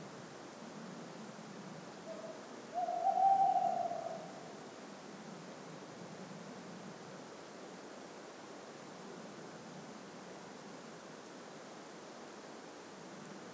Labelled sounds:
Tawny Owl (Strix aluco)
- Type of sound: song